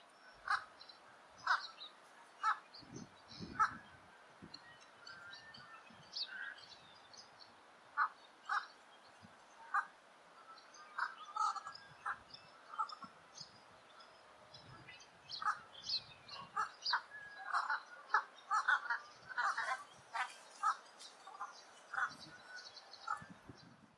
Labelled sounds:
Squacco Heron (Ardeola ralloides)
- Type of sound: call
- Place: Technopôle, Dakar, Senegal
- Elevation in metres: 0
- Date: 2016-04-24 09:00